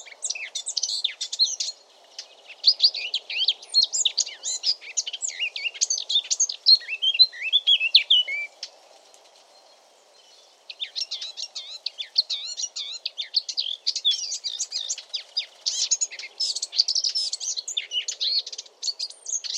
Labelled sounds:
Eurasian Blackcap (Sylvia atricapilla)
- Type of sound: song